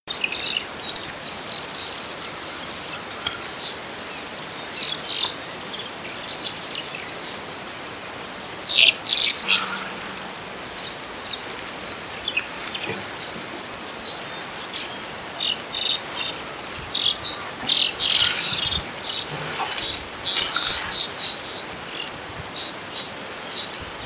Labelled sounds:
White-rumped Swallow (Tachycineta leucorrhoa)
- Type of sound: flight call, song
- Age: adult
- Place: Santa Rita do Novo Destino, Goiás, Chácara Jayrson, Brazil
- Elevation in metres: 500
- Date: 2020-06-24 6:47